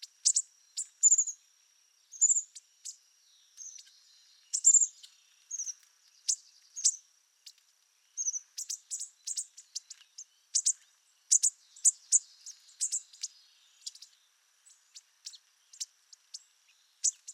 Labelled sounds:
American Bushtit (Psaltriparus minimus)
- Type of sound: call